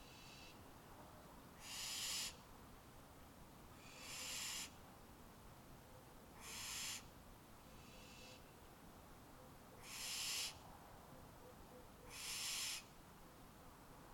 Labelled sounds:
Western Barn Owl (Tyto alba)